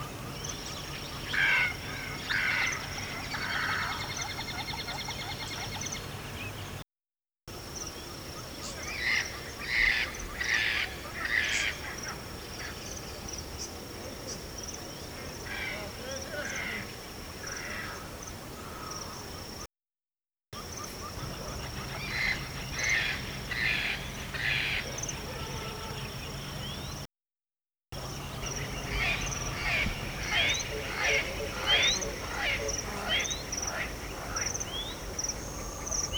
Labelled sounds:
Clapperton's Spurfowl (Pternistis clappertoni)
- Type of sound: call, song
- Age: adult
- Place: University Campus, Maiduguri, Borno, Nigeria
- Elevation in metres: 320
- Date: 2022-08-22 18:00
- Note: Sub-Urban farmland with scattered large native trees, tree crops, shrubs and tall grass